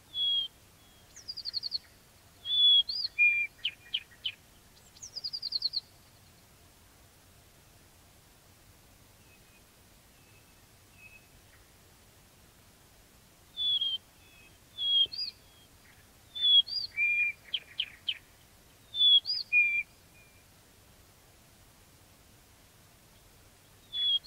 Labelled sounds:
Blyth's Reed Warbler (Acrocephalus dumetorum)